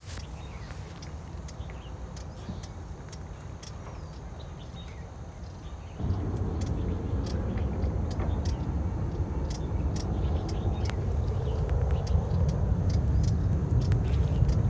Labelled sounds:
Manchurian Bush Warbler (Horornis canturians)
- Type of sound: call
- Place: Datong Village, Meilan District, Haikou, Hainan, China
- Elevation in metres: 10
- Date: 2022-12-25 09:00